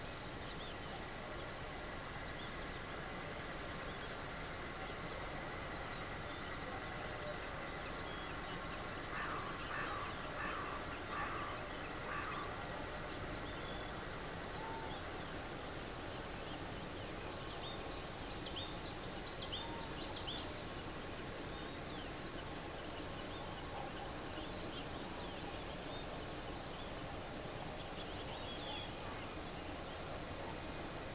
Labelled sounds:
Common Chiffchaff (Phylloscopus collybita)